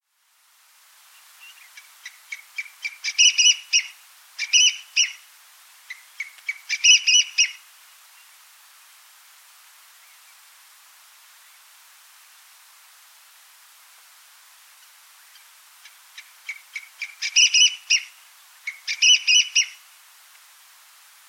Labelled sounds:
Red-winged Francolin (Scleroptila levaillantii)
- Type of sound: call
- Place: Near Martindale, Eastern Cape, South Africa
- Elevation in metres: 240
- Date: 2018-06-02 08:27
- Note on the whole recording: Calling from long grass near a small bush. Some of the intervals between calls were slightly shortened